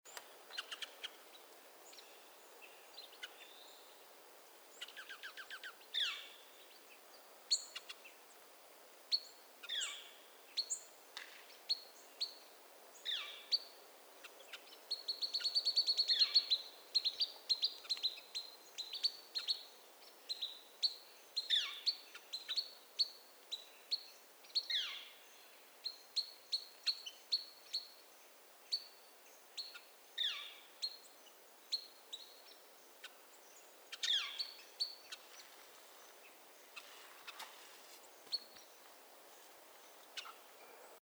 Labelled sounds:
Western Bluebird (Sialia mexicana)
- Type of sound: call
- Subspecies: anabelae
- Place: La Corona Arriba, Sierra San Pedro Martir, Baja California, Mexico
- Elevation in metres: 2500
- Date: 2012-08-17 06:26
- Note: for subspecies see, e.g., Grinnell, Unitt